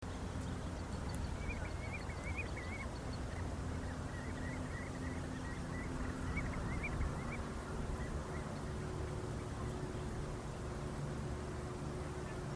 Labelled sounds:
Common Ringed Plover (Charadrius hiaticula)
- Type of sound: song
- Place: Ria de Alvor, Mexilhoeira Grande, Portimão, Faro, Portugal
- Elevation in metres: 0
- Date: 2018-08-23 13:23